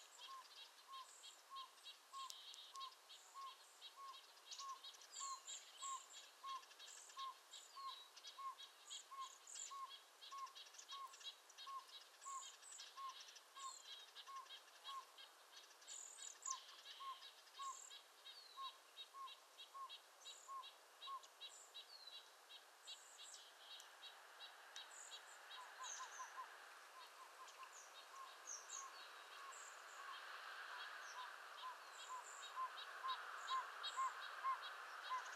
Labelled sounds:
Mountain Pygmy Owl (Glaucidium gnoma)
- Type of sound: call